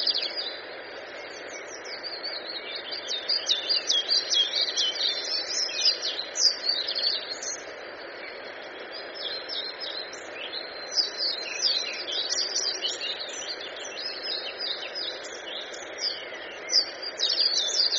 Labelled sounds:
European Pied Flycatcher (Ficedula hypoleuca)
- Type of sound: song